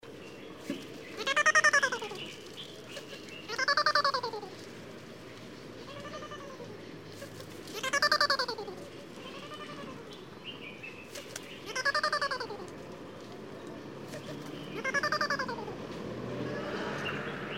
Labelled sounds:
Mourning Collared Dove (Streptopelia decipiens)
- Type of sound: call
- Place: Banfora, Comoe, Cascades, Burkina Faso
- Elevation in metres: 300
- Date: 2012-11-30 06:30
- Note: almost two individual in a garden tree